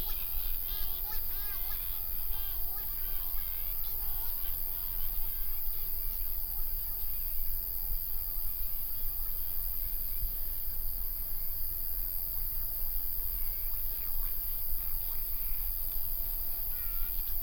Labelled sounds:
Cory's Shearwater (Calonectris borealis)
- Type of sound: flight call